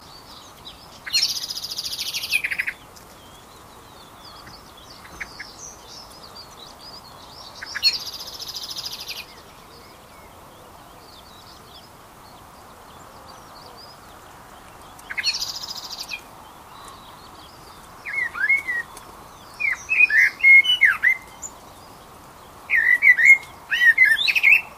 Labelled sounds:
Common Blackbird (Turdus merula)
- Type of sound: song
- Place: Kameniská, Slovakia
- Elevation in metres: 119
- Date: 2011-03-27 04:40